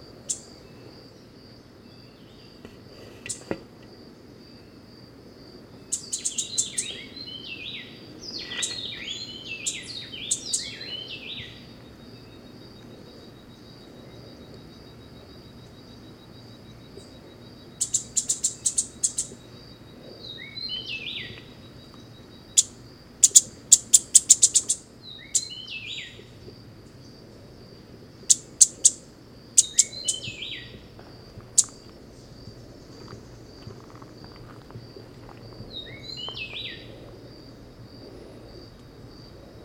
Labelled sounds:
Black-and-white Warbler (Mniotilta varia)
- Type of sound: call